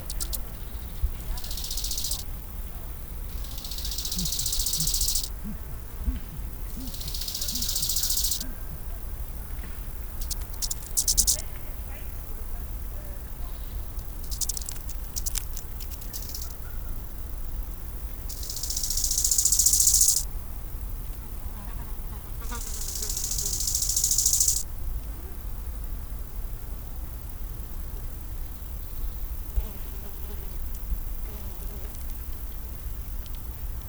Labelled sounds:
Chorthippus biguttulus
- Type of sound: courtship song